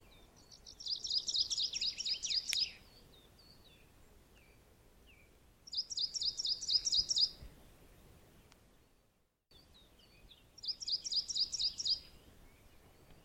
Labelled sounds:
Coal Tit (Periparus ater)
- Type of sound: call, song
- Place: Stolowe Mts. National Park, Kłodzko County, Lower Silesian Voivodeship, Poland
- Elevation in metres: 750
- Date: 2015-05-03 06:00